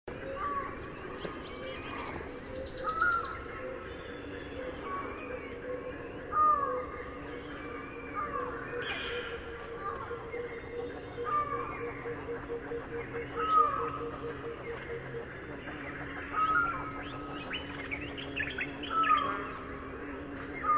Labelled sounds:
Congo Serpent Eagle (Circaetus spectabilis)
- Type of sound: calls
- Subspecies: spectabilis
- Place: New Eddubiase Forest South entrance, Ghana
- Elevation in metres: 195
- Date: 2016-01-16 07:39
- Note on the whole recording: Two birds calling for prolonged period. Some filtering of higher frequencies